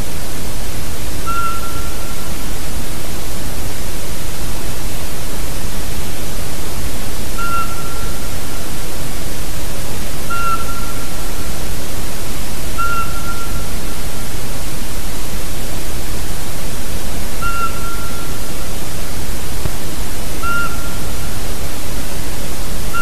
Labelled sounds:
Eurasian Pygmy Owl (Glaucidium passerinum)